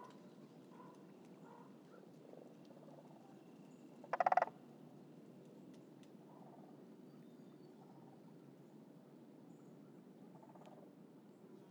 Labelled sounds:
Sandhill Crane (Antigone canadensis)
- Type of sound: call